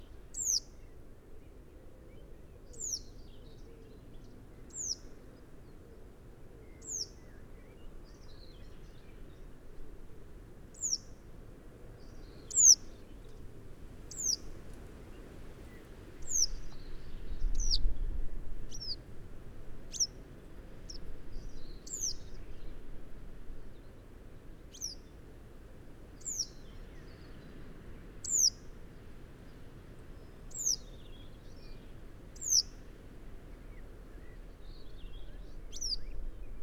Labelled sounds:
Western Yellow Wagtail (Motacilla flava)
- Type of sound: call, flight call
- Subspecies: flavissima
- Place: Ryedale District, (near Helperthorpe), North Yorkshire, England, United Kingdom
- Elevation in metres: 80
- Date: 2019-05-08 06:15